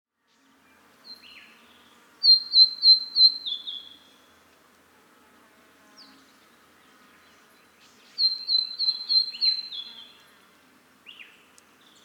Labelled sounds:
Black-headed Honeyeater (Melithreptus affinis)
- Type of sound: song
- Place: Lune River, Huon Valley Council, Tasmania, Australia
- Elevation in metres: 50
- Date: 2020-11-18 18:00